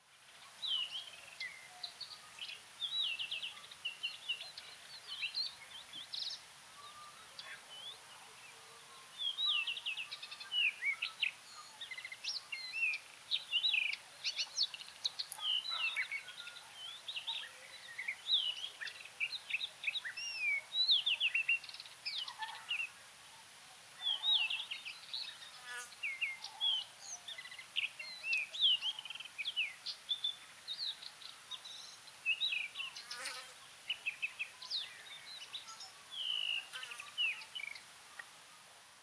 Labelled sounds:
Black Scrub Robin (Cercotrichas podobe)
- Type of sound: song
- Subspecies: podobe
- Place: Langue de Barbarie NP, Saint-Louis, Senegal
- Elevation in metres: 0
- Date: 2015-12-24 16:30
- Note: Probably same bird as XC297419